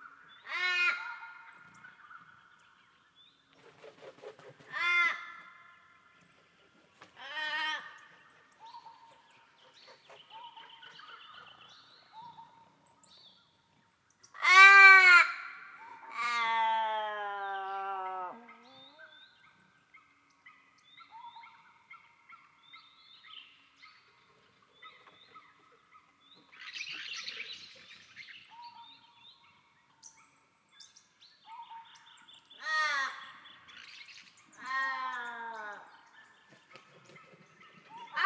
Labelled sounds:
Australian Raven (Corvus coronoides)
- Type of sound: call